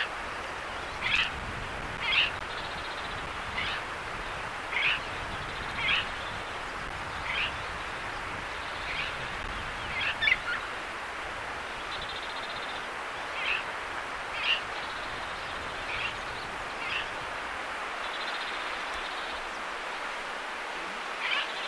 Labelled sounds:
Szechenyi's Monal-Partridge (Tetraophasis szechenyii)
- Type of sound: call